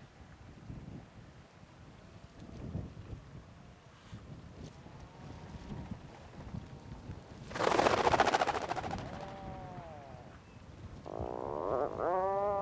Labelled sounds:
Atlantic Puffin (Fratercula arctica)